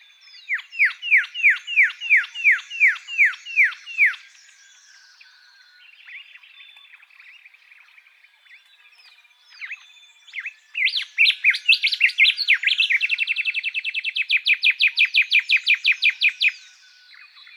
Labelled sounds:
Rufous Whistler (Pachycephala rufiventris)
- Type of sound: song